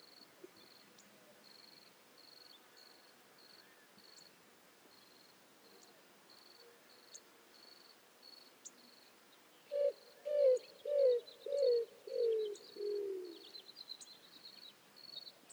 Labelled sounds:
Greater Roadrunner (Geococcyx californianus)
- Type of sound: song